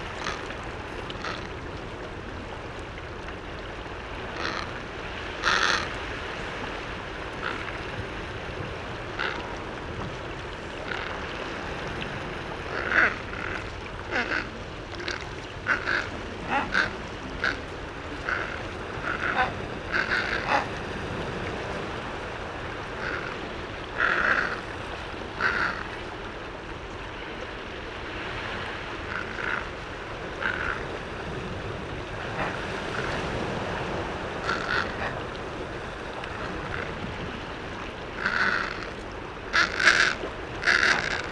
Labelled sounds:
Adelie Penguin (Pygoscelis adeliae)
- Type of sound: call
- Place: Brown Bluff, Antarctica
- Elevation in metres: 110
- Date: 2015-02-18 09:45
- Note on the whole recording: natural vocalization; calls from the same two adults as in XC254609